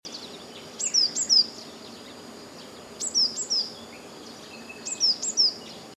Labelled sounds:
Great Tit (Parus major)
- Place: São Facundo, Abrantes, Portugal
- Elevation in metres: 250
- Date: 2012-05-06 11:00